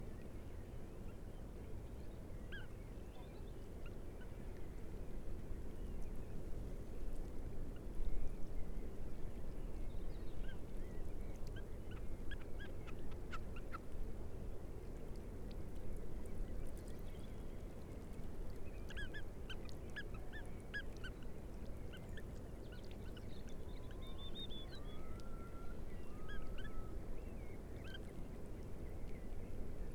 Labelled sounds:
Common Redshank (Tringa totanus)
- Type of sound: alarm call, call
- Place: Dervaig, Argyll and Bute, Scotland, United Kingdom
- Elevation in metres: 0
- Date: 2015-04-12 05:40
- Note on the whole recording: Redshank call ... not filtered ... parabolic ... blustery ... quiet calls from feeding flock